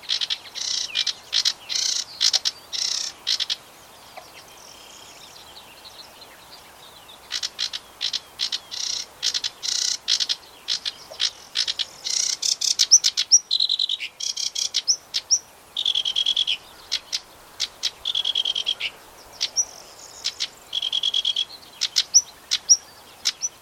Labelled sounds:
Sedge Warbler (Acrocephalus schoenobaenus)
- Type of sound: song